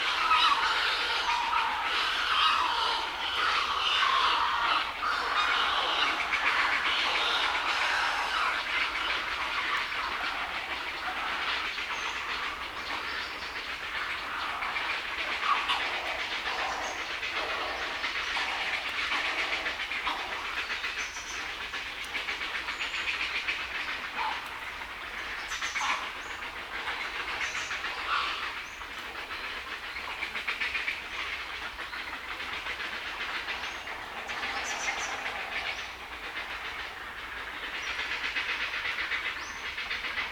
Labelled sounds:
Grey Heron (Ardea cinerea)